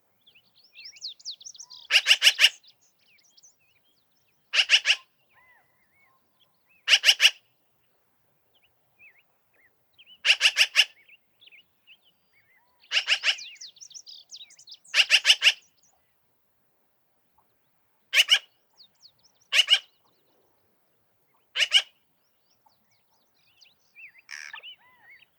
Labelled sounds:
Black-billed Magpie (Pica hudsonia)